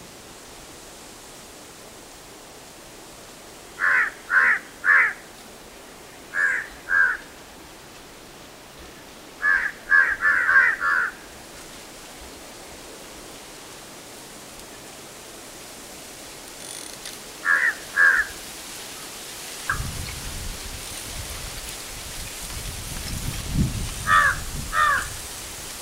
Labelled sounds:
Indian Jungle Crow (Corvus culminatus)
- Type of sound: call